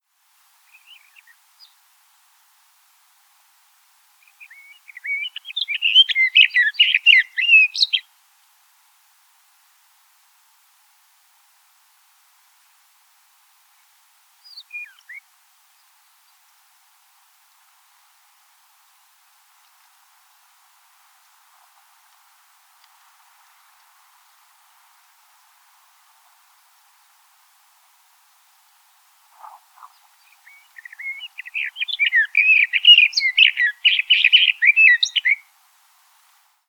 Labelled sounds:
Sage Thrasher (Oreoscoptes montanus)
- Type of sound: song
- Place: Montezuma Creek Canyon, San Juan County, Utah, United States
- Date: 2011-04-02 20:00